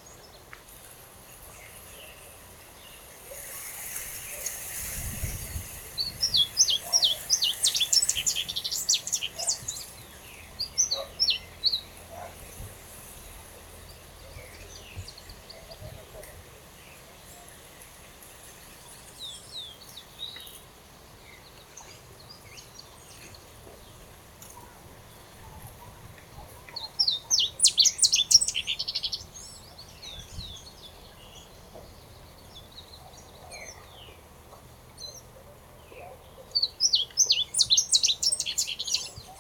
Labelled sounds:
Chestnut-throated Seedeater (Sporophila telasco)
- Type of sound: song